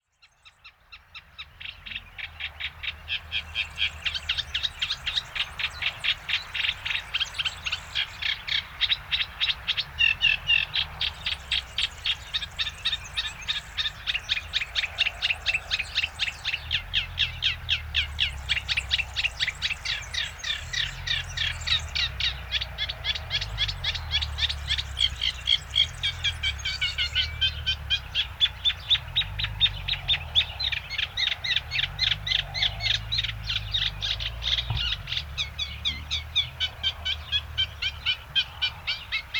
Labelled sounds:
Eurasian Reed Warbler (Acrocephalus scirpaceus)
- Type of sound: song
- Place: Punt d'observació dels Estanys del Matà (near Sant Pere Pescador), Girona, Catalunya, Spain
- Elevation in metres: 0
- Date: 2021-05-24 07:30